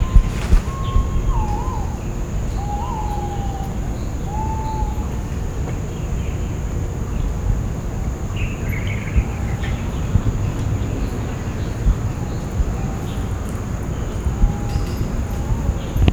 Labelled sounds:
White-bellied Green Pigeon (Treron sieboldii)
- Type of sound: song
- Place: 台灣大學校總區, Taiwan
- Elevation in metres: 10
- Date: 2024-03-17 07:14